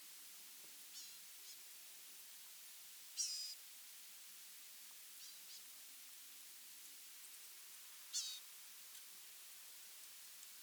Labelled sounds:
Blue-grey Gnatcatcher (Polioptila caerulea)
- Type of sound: call
- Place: Mule Mountains, Riverside County, California, United States
- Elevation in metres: 150
- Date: 2012-09-06 14:30
- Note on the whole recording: Contact calls given by two migrants while foraging. Towards the end of the cut, tapping is heard, which is one bird beating an insect against a stick